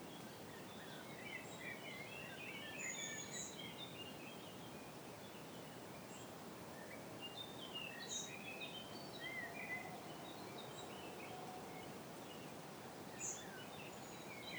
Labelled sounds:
Spotted Flycatcher (Muscicapa striata)